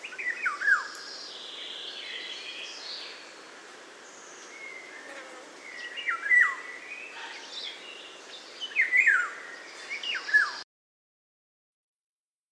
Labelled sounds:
Eurasian Golden Oriole (Oriolus oriolus)
- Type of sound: song
- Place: Raizeux, Yvelines, Île-de-France, France
- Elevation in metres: 130
- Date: 2020-06-16 16:00